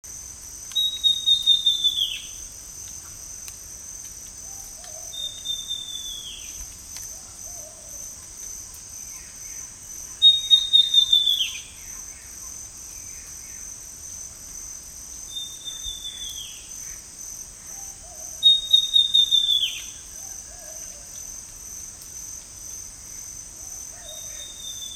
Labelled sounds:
Southern Chestnut-tailed Antbird (Sciaphylax hemimelaena)
- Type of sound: song
- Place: Centro de Investigación y Conservación de Río Los Amigos (CICRA), Peru
- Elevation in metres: 260
- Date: 2018-08-11 15:30